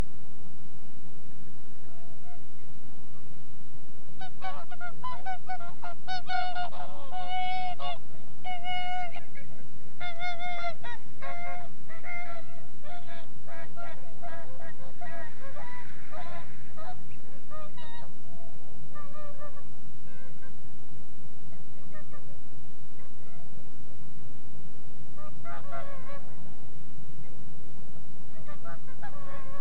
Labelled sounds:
Whooper Swan (Cygnus cygnus)
- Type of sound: nocturnal flight call
- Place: Carne, Wexford, County Wexford, Ireland
- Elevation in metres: 0
- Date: 2022-12-08 02:00